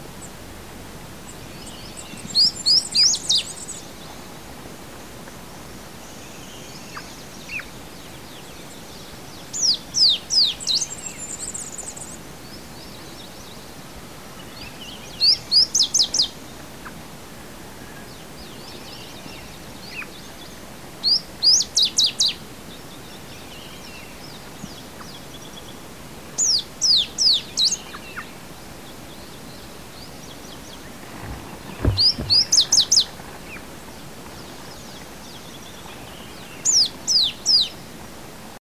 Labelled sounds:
Yellow-breasted Brushfinch (Atlapetes latinuchus)
- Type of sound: song